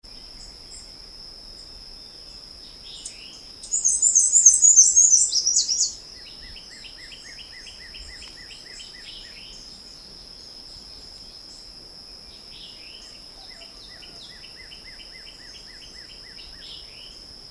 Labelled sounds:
Black-and-white Warbler (Mniotilta varia)
- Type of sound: song
- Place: Seven Islands Wildlife Refuge, Knoxville, Tennessee, United States
- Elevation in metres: 200
- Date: 2011-06-12